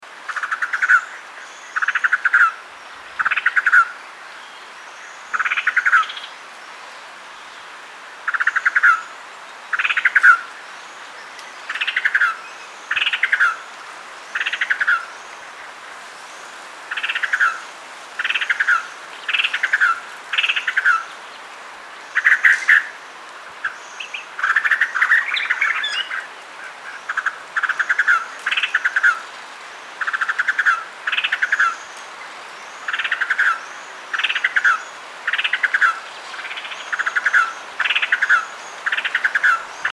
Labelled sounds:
Little Greenbul (Eurillas virens)
- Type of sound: call
- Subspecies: zombensis
- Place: Kilosa, Morogoro Region, Tanzania
- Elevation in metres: 1450
- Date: 2017-10-13 09:51